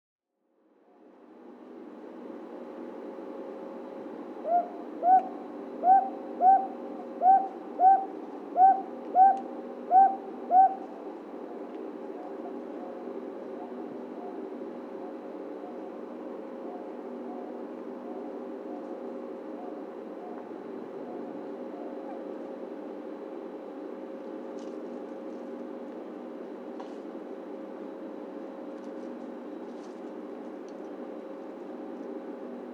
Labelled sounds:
Northern Boobook (Ninox japonica)
- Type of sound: song
- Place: Tairo-Ike, Miyakejima, Japan
- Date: 2015-05-21 19:00